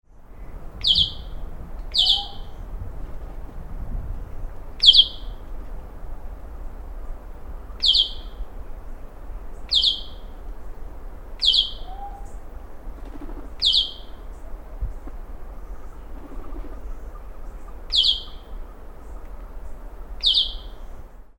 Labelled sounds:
White-collared Jay (Cyanolyca viridicyanus)
- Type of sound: call
- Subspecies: jolyaea
- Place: Monte Potrero, Huanuco, Peru
- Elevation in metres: 3000
- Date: 2009-05-13 17:55